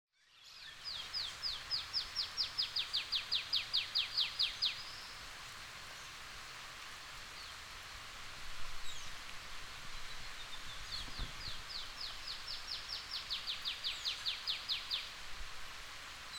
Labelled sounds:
Buff-rumped Warbler (Myiothlypis fulvicauda)
- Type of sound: song
- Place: La Fortuna, San Carlos, Provincia de Alajuela, Costa Rica
- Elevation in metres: 220
- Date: 2016-10-13 06:30